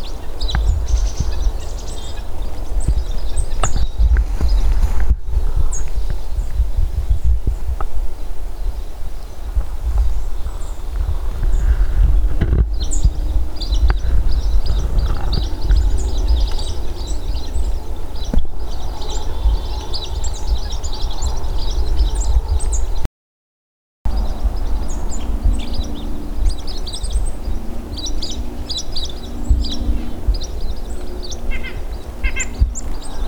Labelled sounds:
American Tree Sparrow (Spizelloides arborea)